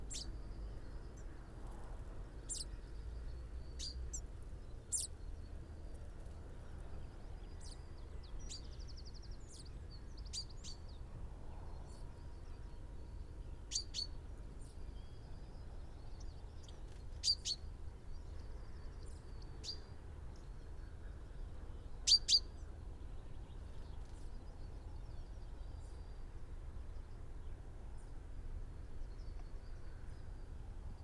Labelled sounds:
Common Chaffinch (Fringilla coelebs)
- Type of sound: call
- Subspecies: coelebs
- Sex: male
- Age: adult
- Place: Ryedale District (near Helperthorpe), North Yorkshire, England, United Kingdom
- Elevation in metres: 80
- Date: 2022-03-09 07:50